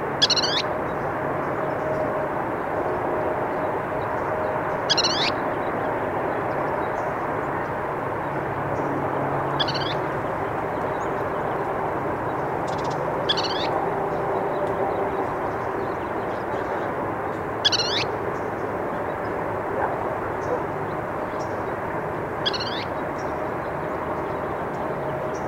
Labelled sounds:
Thick-billed Kingbird (Tyrannus crassirostris)
- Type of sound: call